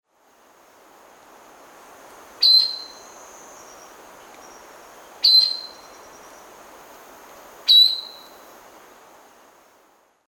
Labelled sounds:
Plain-brown Woodcreeper (Dendrocincla fuliginosa)
- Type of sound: call
- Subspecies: ridgwayi
- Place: Pichincha: Mindo area, Ecuador
- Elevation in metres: 1500